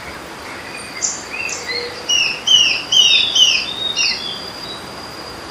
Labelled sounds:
Sibilant Sirystes (Sirystes sibilator)
- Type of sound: subsong
- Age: adult
- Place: Parque Estadual Altamiro de Moura Pacheco, Goianápolis, Goiás, Brazil
- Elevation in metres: 800
- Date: 2021-06-15 9:56